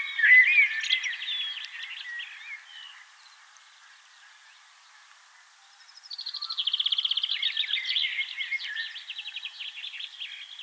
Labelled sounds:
Common Blackbird (Turdus merula)
- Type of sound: song